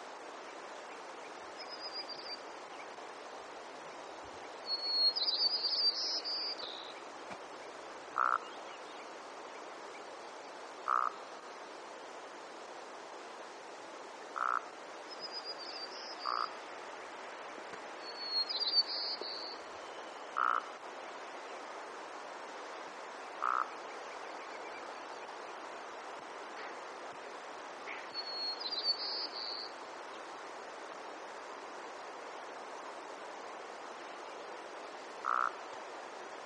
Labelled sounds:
Northern Raven (Corvus corax)
- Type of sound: call